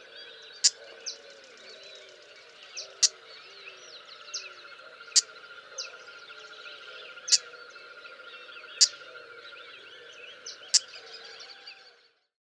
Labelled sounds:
Wren-like Rushbird (Phleocryptes melanops)
- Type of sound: call